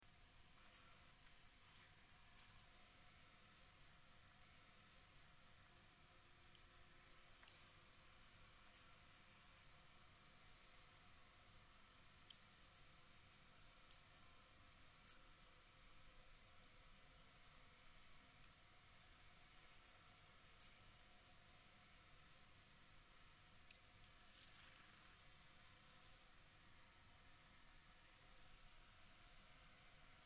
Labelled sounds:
Volcano Junco (Junco vulcani)
- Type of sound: call
- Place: Cerro de la Muerte, Costa Rica
- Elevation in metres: 3300
- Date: 2011-02-05 16:20
- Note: natural vocalization; calls given by a single bird foraging on the ground and then calling from low in a short bush